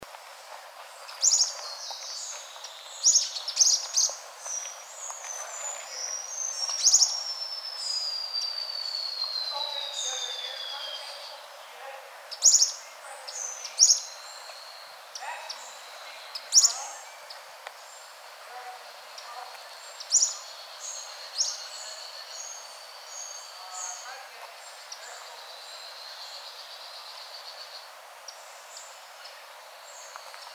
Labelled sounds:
Sao Paulo Tyrannulet (Phylloscartes paulista)
- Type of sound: song
- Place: Parque Estadual Intervales, SP, Brazil
- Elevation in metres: 850
- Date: 2011-02-13 09:00
- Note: Perched 4-8m up in midstory. Response to playback